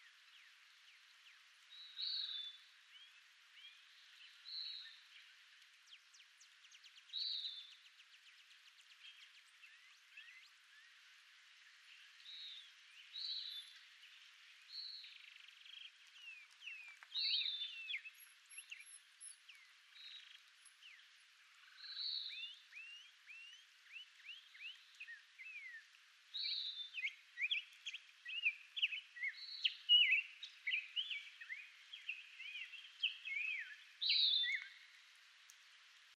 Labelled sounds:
Black-headed Grosbeak (Pheucticus melanocephalus)
- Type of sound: song